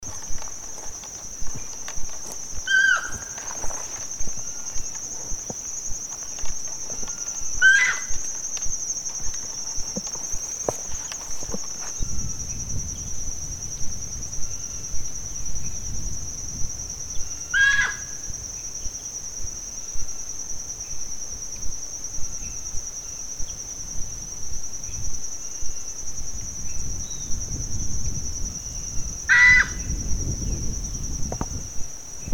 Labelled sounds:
Giant Wood Rail (Aramides ypecaha)
- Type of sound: alarm call, call
- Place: Establecimiento Los Picazos, Tres Marias, Formosa, Argentina
- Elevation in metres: 60
- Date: 2013-10-05 10:00